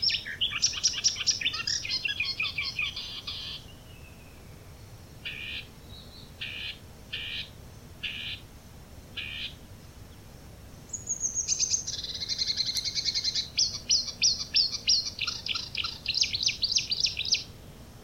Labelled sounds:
Marsh Warbler (Acrocephalus palustris)
- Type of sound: song